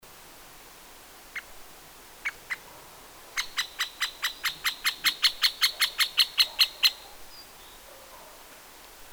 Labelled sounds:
Middle Spotted Woodpecker (Dendrocoptes medius)
- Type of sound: call
- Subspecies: medius
- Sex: male
- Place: Łomianki (near Gmina Łomianki), Warsaw West County, Masovian Voivodeship, Poland
- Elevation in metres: 80
- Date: 2013-02-10 16:30